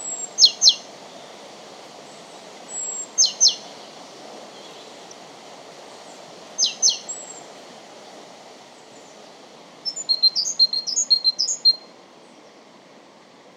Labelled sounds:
Great Tit (Parus major)
- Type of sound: song